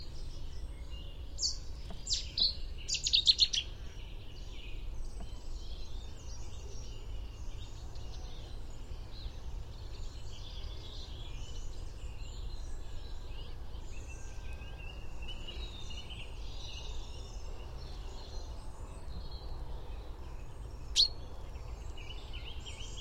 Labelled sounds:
Cetti's Warbler (Cettia cetti)
- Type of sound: song, hunting shoots
- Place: Petit-Mars, Loire-Atlantique, Pays de la Loire, France
- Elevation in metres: 10
- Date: 2016-01-09 08:30